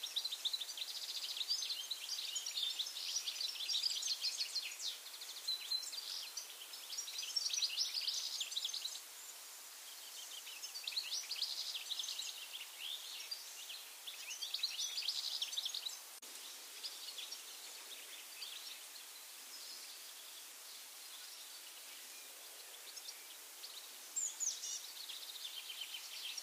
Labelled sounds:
European Goldfinch (Carduelis carduelis)